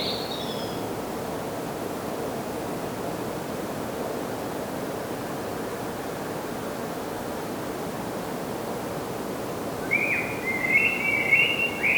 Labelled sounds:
Common Blackbird (Turdus merula)